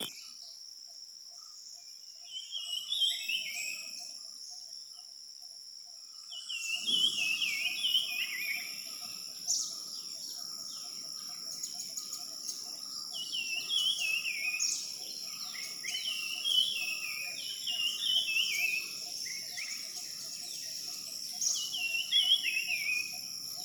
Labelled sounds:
Brown-cheeked Fulvetta (Alcippe poioicephala)
- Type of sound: call
- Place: Kulgi Nature Camp, Uttara Kannada, Karnataka, India
- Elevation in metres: 500
- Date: 2020-11-16 08:30